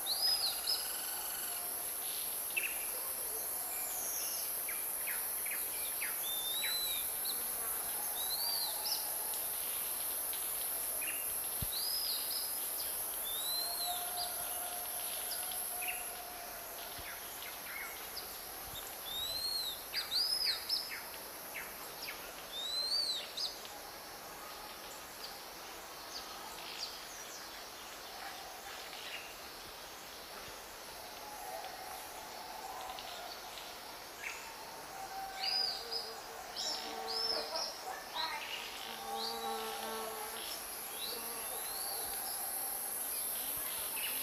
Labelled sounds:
Rufous-thighed Kite (Harpagus diodon)
- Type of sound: flight call